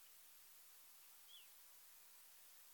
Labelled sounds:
Little Ringed Plover (Charadrius dubius)
- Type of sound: nocturnal flight call
- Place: Garraf (near Vilanova i la Geltrú), Barcelona, Catalunya, Spain
- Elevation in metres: 20
- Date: 2020-03-16 01:00